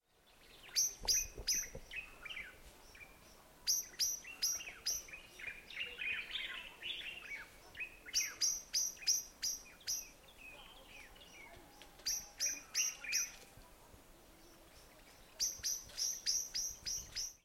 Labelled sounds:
Common Blackbird (Turdus merula)
- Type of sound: call
- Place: Imlil, Al Haouz, Marrakech-Tensift-Al Haouz, Morocco
- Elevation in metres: 1700
- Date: 2015-12-15 07:30
- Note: Female calling agitatedly from low tree in orchard; eventually stopped calling and flew